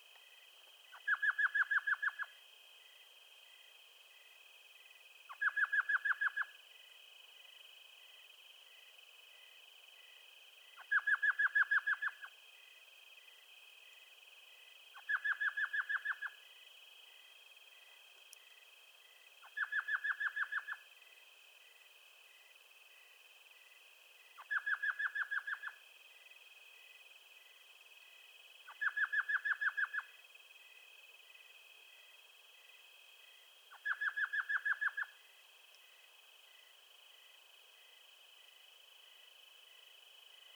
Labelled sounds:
Elf Owl (Micrathene whitneyi)
- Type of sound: song